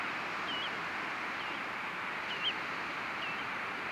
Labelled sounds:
Common Ringed Plover (Charadrius hiaticula)
- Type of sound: nocturnal flight call
- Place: Île-de-Sein, Finistère, Bretagne, France
- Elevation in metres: 0
- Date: 2019-10-09 01:00